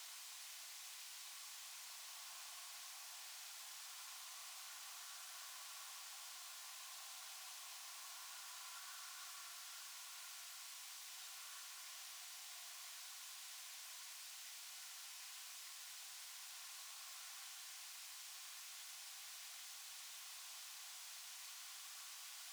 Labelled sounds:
Eurasian Bittern (Botaurus stellaris)
- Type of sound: nocturnal flight call